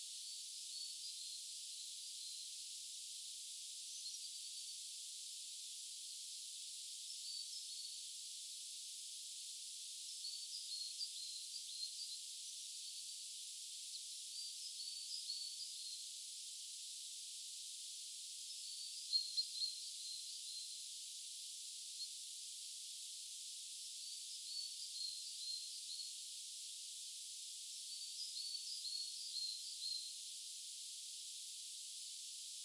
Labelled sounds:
Great Tit (Parus major)
- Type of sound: song